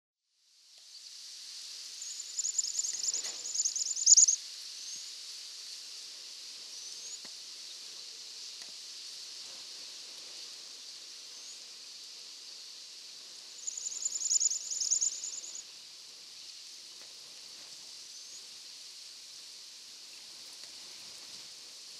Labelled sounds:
Jerdon's Bush Lark (Mirafra affinis)